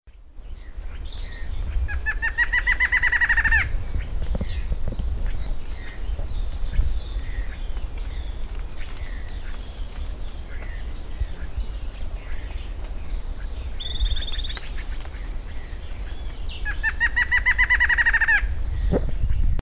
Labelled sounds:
Chestnut-backed Antshrike (Thamnophilus palliatus)
- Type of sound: song
- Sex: male
- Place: Serra do Mar State Park. Picinguaba, Brazil
- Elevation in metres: 5
- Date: 2007-12-01 16:00